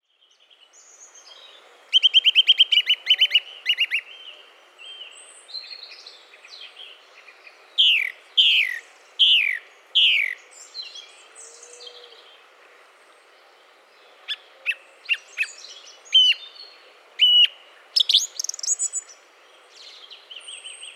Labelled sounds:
Song Thrush (Turdus philomelos)
- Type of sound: song
- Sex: male
- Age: adult
- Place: Sisalde, Ames, A Coruña, Galicia, Spain
- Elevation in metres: 30
- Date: 2024-02-12 19:00
- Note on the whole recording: SNR 49 dB (ISO/ITU). A male singing on alder top in the river Sar bank . Another male sing 40 meters apart